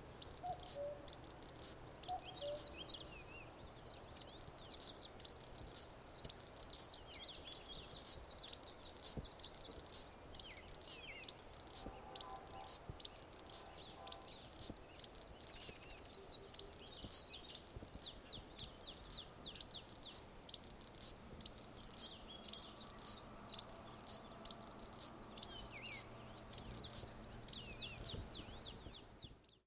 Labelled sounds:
Spotted Bush Warbler (Locustella thoracica)
- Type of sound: song